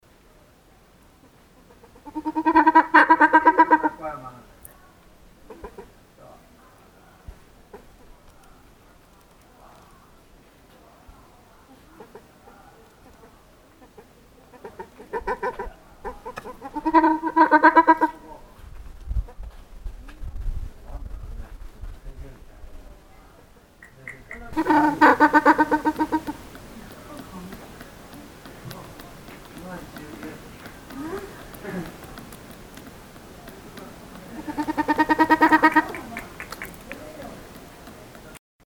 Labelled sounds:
Brown Eared Pheasant (Crossoptilon mantchuricum)
- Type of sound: call
- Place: Xuanzhong Si (Temple), Jiaocheng, Shanxi Province, China
- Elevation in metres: 1000
- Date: 2011-04-18 17:23